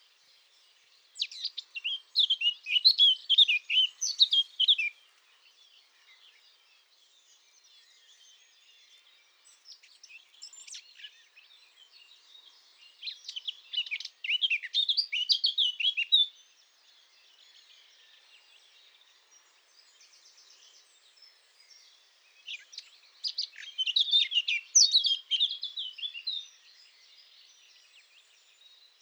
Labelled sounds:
Eurasian Blackcap (Sylvia atricapilla)
- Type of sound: song
- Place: Arrondissement de Rennes (near Paimpont), Ille-et-Vilaine, Brittany, les Pinçais, France
- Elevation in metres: 160
- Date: 2022-05-03 07:44